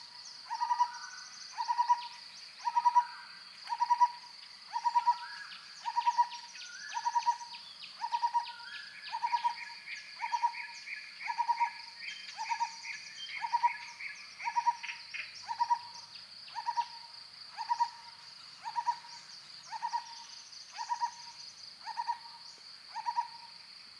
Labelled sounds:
Lineated Barbet (Psilopogon lineatus)
- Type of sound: song
- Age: adult
- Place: Kaeng Krachan. Nana Resort and adjacent farmland, Thailand
- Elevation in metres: 60
- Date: 2023-02-13 08:22